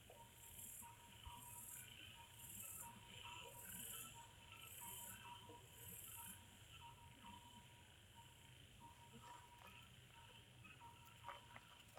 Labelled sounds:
Oriental Scops Owl (Otus sunia)
- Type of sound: call
- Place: Xianglingan Bridge (near Nanjing), Jiangsu, China
- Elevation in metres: 100
- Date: 2023-06-14 20:12